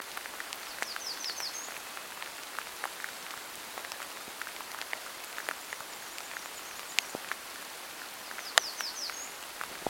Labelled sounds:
American Redstart (Setophaga ruticilla)
- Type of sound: song
- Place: Algonquin Highlands, Haliburton County, Ontario, Canada
- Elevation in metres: 400
- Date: 2015-06-12 09:00